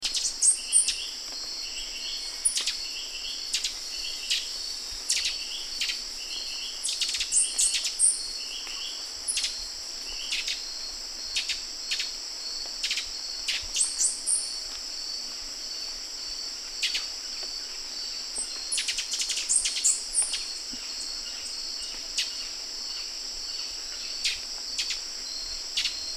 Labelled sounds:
Fulvous-crested Tanager (Tachyphonus surinamus)
- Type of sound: call, song
- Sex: female
- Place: Saracá Taquera National Forest, State of Pará, Brazil
- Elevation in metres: 170
- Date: 2021-01-05 08:30